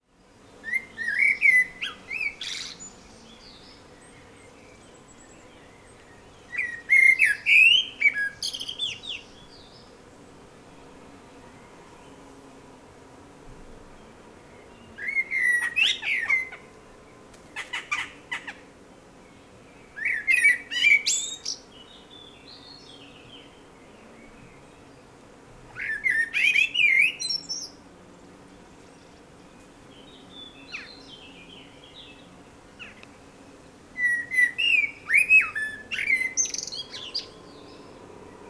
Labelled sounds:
Common Blackbird (Turdus merula)
- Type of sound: song
- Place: Cordes-sur-Ciel, Tarn, Occitanie, France
- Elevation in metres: 280
- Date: 2021-04-10 15:00
- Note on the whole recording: High-pass filtered (1000Hz, 6dB). r-05 + mini pluggy em172